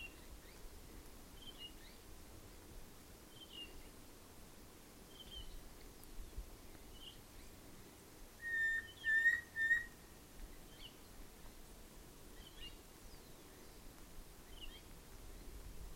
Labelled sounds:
Rufous-faced Antpitta (Grallaria erythrotis)
- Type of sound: song